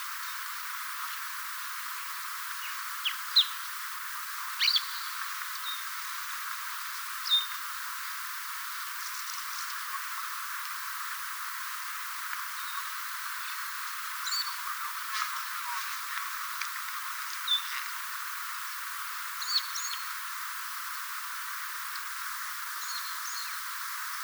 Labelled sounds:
Cliff Parakeet (Myiopsitta luchsi)
- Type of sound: call